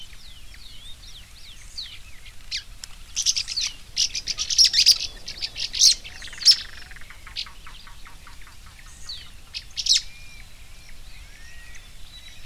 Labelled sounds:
Mouse-colored Tyrannulet (Phaeomyias murina)